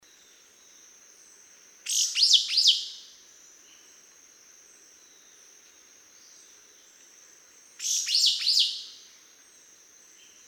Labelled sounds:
Yellow-green Grosbeak (Caryothraustes canadensis)
- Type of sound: call, song
- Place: Estação Ecológica de Murici, Alagoas, Brazil
- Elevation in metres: 500
- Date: 2004-03-21 08:12
- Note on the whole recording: humid forest - same birds recorded in XC84458, after playback - in canopy